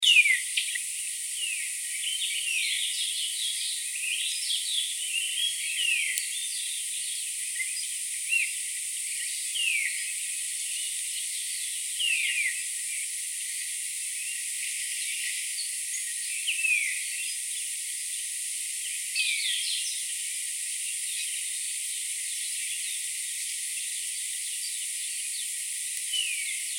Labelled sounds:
Waller's Starling (Onychognathus walleri)
- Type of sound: call
- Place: Chowo Forest patch, Nyika NP, Malawi
- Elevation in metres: 2200
- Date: 2017-12-02 11:00